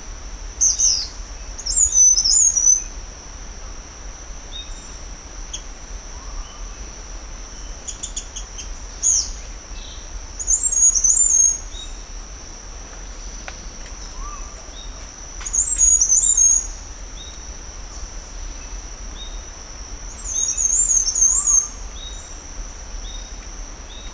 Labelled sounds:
Yellow-breasted Warbler (Phylloscopus montis)